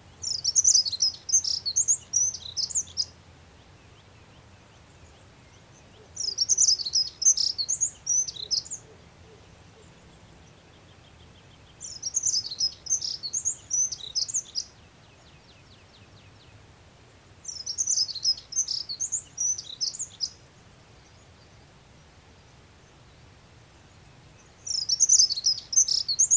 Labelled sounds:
Dunnock (Prunella modularis)
- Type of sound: song